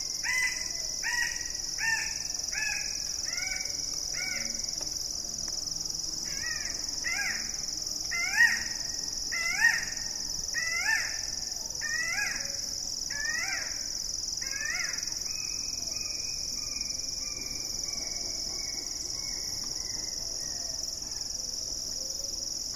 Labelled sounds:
Sombre Kingfisher (Todiramphus funebris)
- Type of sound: song